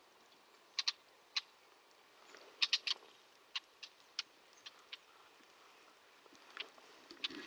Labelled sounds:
Northern Wheatear (Oenanthe oenanthe)
- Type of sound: call, flight call, "tek" call
- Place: Matsalu National Park, Ridala Parish, Läänemaa, Estonia
- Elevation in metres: 0
- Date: 2020-07-09 08:30